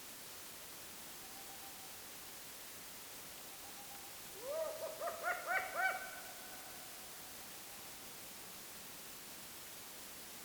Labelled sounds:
Long-eared Owl (Asio otus)
- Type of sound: alarm call
- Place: Nanchez, Jura, Bourgogne-Franche-Comté, France
- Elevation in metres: 1000
- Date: 2021-03-27 01:00